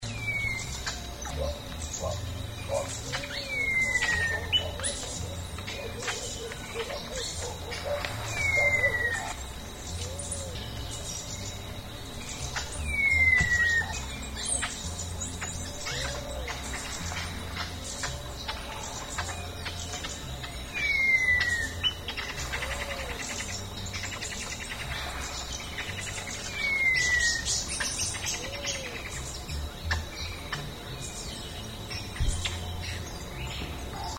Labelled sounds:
Black-winged Saltator (Saltator atripennis)
- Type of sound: song
- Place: San Bernardo (Cundinamarca), Colombia
- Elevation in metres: 2500
- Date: 2008-08-03